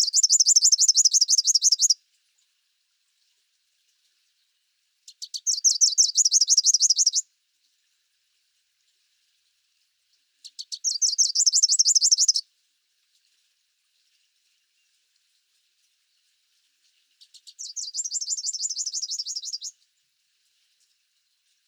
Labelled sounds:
Rufous-capped Warbler (Basileuterus rufifrons)
- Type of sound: song